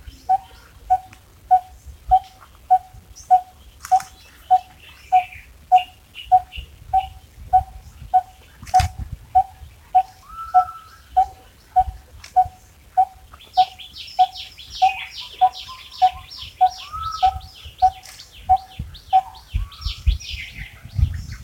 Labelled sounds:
Coppersmith Barbet (Psilopogon haemacephalus)
- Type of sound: song